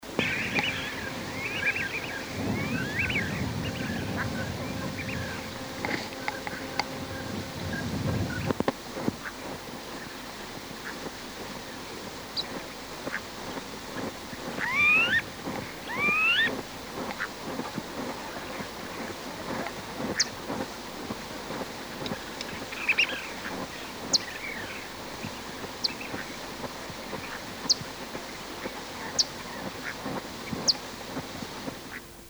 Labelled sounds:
Chiloe Wigeon (Mareca sibilatrix)
- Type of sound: call
- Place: Santa Cruz: meseta between Lago Cardiel and Lago Stroebel, Argentina
- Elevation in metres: 935
- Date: 1984-02-14